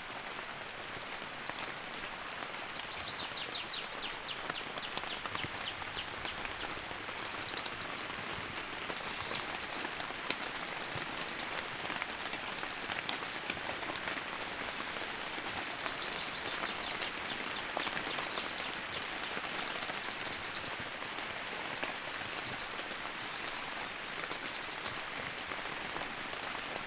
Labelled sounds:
European Robin (Erithacus rubecula)
- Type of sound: call